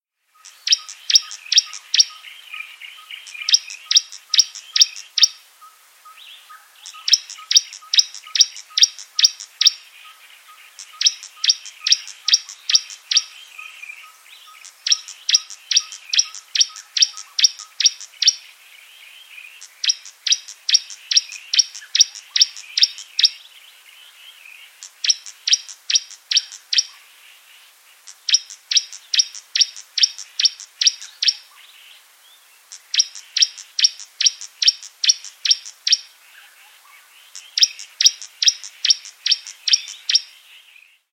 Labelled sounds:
Green-backed Camaroptera (Camaroptera brachyura)
- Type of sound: song
- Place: Ndlambe Local Municipality (near Port Alfred), Western District, Eastern Cape, South Africa
- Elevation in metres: 110
- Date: 2021-09-04 10:03
- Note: Calling from dense bush alongside a dry stream